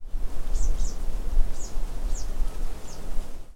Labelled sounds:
Eastern Yellow Wagtail (Motacilla tschutschensis)
- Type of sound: call
- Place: Inishbofin, Co. Galway, Ireland
- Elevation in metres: 20
- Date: 2020-10-06 11:00
- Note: This recording is an amplified version of a previously uploaded call (XC606119). I hope that it makes assessing its credentials easier for either Eastern or Western Yellow Wagtail. This recording features calls from one (of two) Yellow Wagtails that were present for several days in a rank grassy field containing cattle. Often the birds were elsewhere and sometimes just one was present. In terms of appearance, the two were similar. Sometimes they kept company, sometimes not. Because the birds' upperparts were greyish with a veneer of brown (although their undertail coverts were pale yellow), some observers identified them as Eastern Yellow Wagtail (Motacilla tschutensis). I have to say that I am not in favour, taxonomically, of the Yellow Wagtail group being split into Eastern and Western 'species'. However, put those views to one side. Being an Irish birdwatcher, I don't have much experience of 'flava wagtail' calls - so I would be most grateful if others might have an opinion about the calls' best fit to species/subspecies